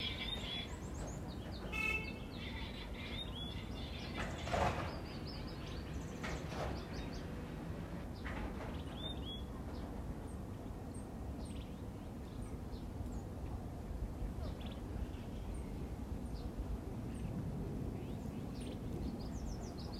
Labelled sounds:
Long-tailed Minivet (Pericrocotus ethologus)
- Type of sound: call
- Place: Beijing, Peking University Campus, China
- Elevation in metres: 50
- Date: 2021-04-28 9:24